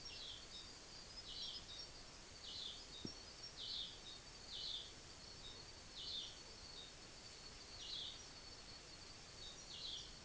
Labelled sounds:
Canary White-eye (Zosterops luteus)
- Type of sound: song
- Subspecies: luteus
- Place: Pungalina-Seven Emu Swamp, Calvert, Northern Territory, Australia
- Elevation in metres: 0
- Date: 2012-06-28 18:45
- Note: SM2 Acoustic monitor set in middle of Mangrove habitat for 10 days. The recording has not been shortened or modified